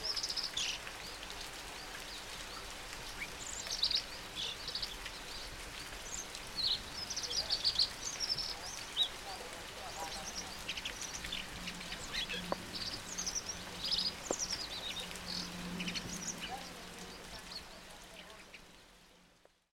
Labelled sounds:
Radde's Accentor (Prunella ocularis)
- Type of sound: song